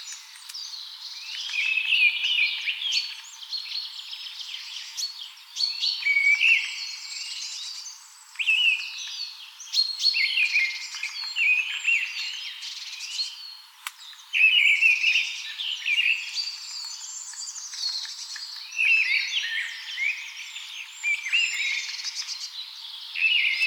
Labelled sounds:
Mistle Thrush (Turdus viscivorus)
- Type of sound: song